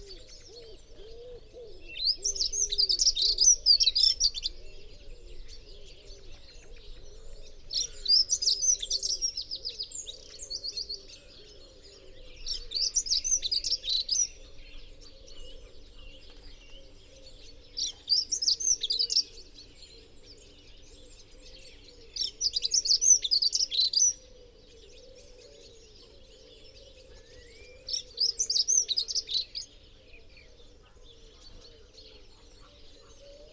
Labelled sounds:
Dunnock (Prunella modularis)
- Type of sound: song